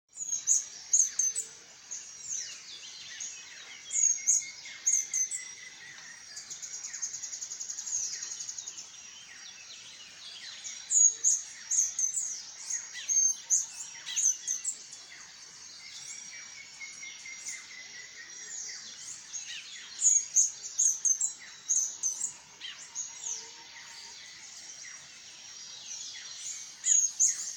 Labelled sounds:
Rufous-tailed Hummingbird (Amazilia tzacatl)
- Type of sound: song
- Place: El Valle de Antón, Coclé Province, Panama
- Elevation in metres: 600
- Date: 2021-06-10 06:05
- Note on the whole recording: Creek and cicadas in the background